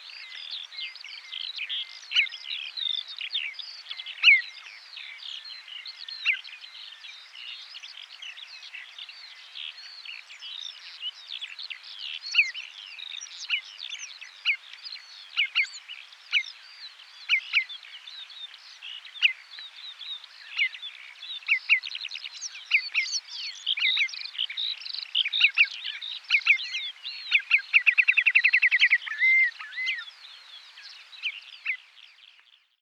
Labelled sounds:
Marsh Sandpiper (Tringa stagnatilis)
- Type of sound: call, song
- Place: steppe lake, southeast of Korgalzhyn, Aqmola province, Kazakhstan
- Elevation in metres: 340
- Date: 2013-05-06 07:00